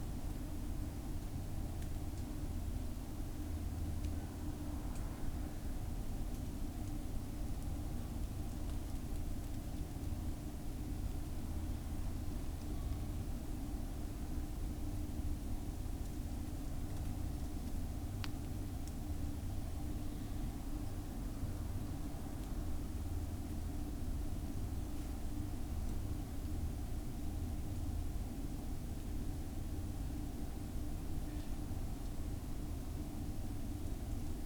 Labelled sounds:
Tawny Owl (Strix aluco)
- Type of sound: call